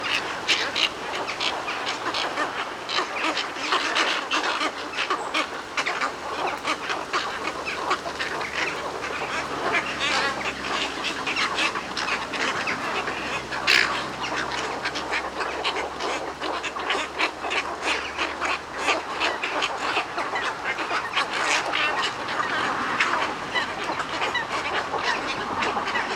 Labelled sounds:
Western Cattle Egret (Bubulcus ibis)
- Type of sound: alarm call, call, flight call, nocturnal flight call
- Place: Arrondissement de Quimper (near Pont-Croix), Finistère, Bretagne, France
- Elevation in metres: 0
- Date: 2023-10-19 20:00